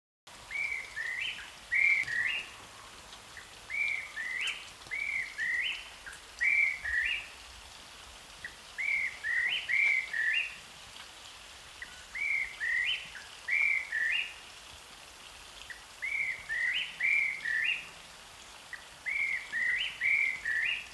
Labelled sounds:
Dusky Nightjar (Antrostomus saturatus)
- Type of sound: song
- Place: Copey, Dota, San Jose - Paraiso Quetzal Lodge, Cerro de Muerte Highlands, Costa Rica
- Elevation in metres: 2300
- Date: 2015-02-18 18:19
- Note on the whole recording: two Nightjars inside the garden of Paraiso Lodge are singing in the dusk - it sounds like a duet